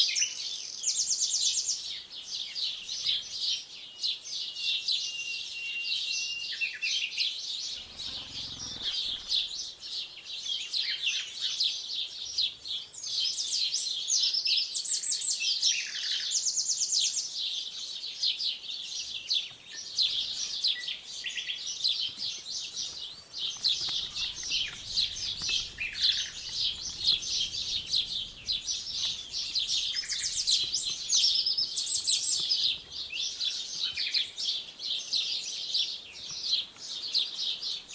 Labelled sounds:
House Sparrow (Passer domesticus)